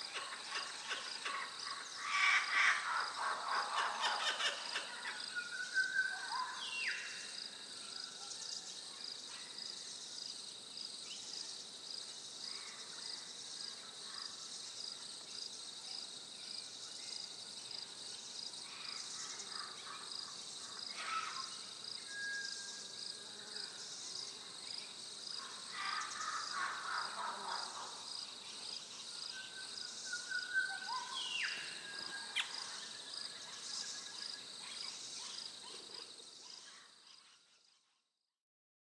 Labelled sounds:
Laughing Kookaburra (Dacelo novaeguineae)
- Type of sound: call